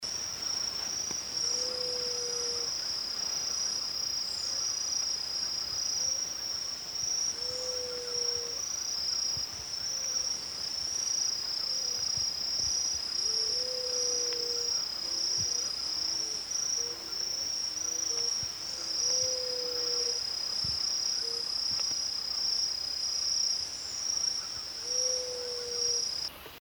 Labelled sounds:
Grey-chested Dove (Leptotila cassinii)
- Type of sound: song
- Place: Cockscomb Basin Jaguar Preserve, Dangriga Prov., Belize
- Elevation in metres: 70
- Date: 1994-03-15
- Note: Natural song from understory. Visually confirmed